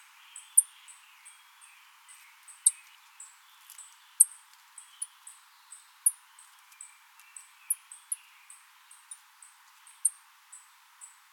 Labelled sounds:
Orange-crowned Warbler (Leiothlypis celata)
- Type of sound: call